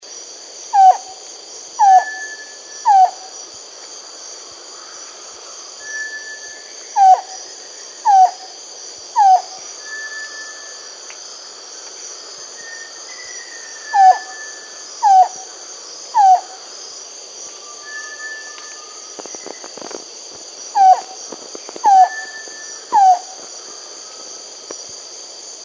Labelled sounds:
Amazonian Antpitta (Hylopezus berlepschi)
- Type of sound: song
- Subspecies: yessupi
- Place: Amazonia Lodge, Alto Madre de Dios, Peru
- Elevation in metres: 500
- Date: 2003-05-25 16:00